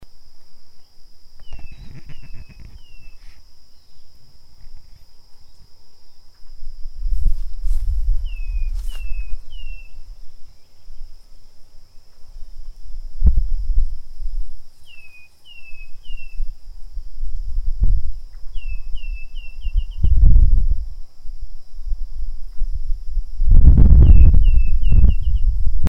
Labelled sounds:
Recurve-billed Bushbird (Clytoctantes alixii)
- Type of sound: call
- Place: San Vicente de Chucurí, Santander, Colombia
- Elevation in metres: 1600
- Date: 2015-01-23 07:00